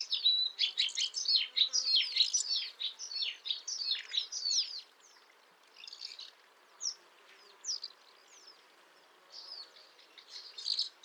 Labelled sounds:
Blunt-winged Warbler (Acrocephalus concinens)
- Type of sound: song
- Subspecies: concinens
- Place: Wuyi Shan, Jiangxi, China
- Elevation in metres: 2100
- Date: 2002-06-09 15:00